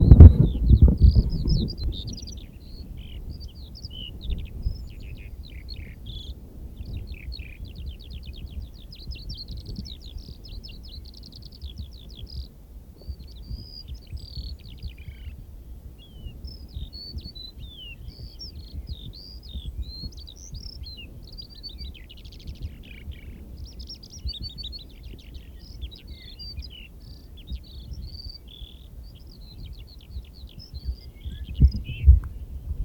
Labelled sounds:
Eurasian Skylark (Alauda arvensis)
- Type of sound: song
- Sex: male
- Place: Flesland, Bergen, Vestland, Norway
- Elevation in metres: 20
- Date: 2021-04-24 08:00